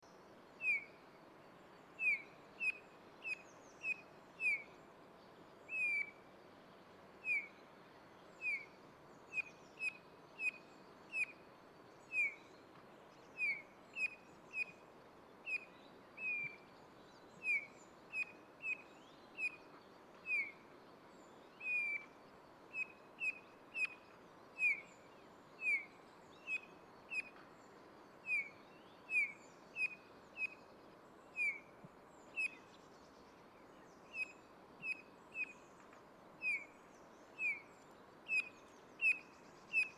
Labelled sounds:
Eurasian Bullfinch (Pyrrhula pyrrhula)
- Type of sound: song
- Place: Ekolsund, Enköpings kommun, Sweden
- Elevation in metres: 10
- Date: 2022-02-15 13:00